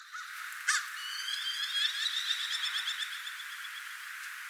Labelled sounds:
Merlin (Falco columbarius)
- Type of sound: call
- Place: Peterborough, Peterborough County, Ontario, Canada
- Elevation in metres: 220
- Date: 2015-03-11 07:30
- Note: FOY, Likely returning pair to area. Not sure if this is a call, song or alarm call. They are definitely very vocal all year and call more frequently when they are interacting with each other